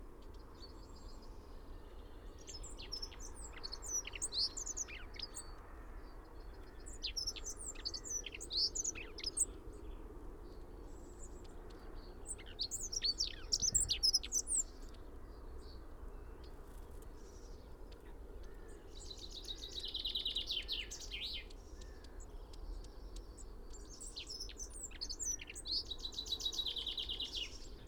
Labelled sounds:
Dunnock (Prunella modularis)
- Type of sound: song
- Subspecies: modularis
- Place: Ryedale District, (near Helperthorpe), North Yorkshire, England, United Kingdom
- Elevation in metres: 80
- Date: 2019-02-26 07:24